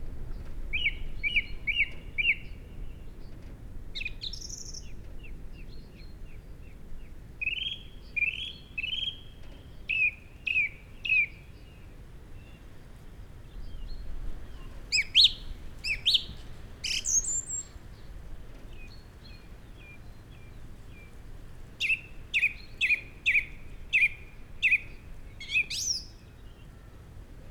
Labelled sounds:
Song Thrush (Turdus philomelos)
- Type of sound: song